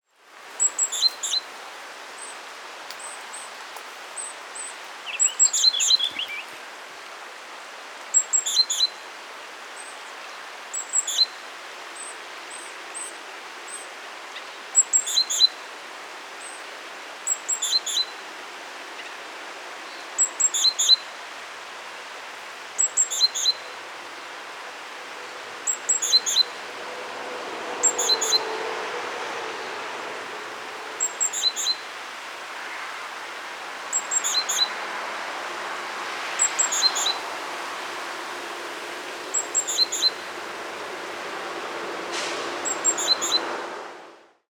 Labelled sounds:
Great Tit (Parus major)
- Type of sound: call
- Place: Eshaqi, North Khorasan Province, Iran
- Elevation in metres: 600
- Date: 2022-04-28 11:10
- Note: Same bird as XC743459 and XC743461. High-pass filtered. sd702 + me66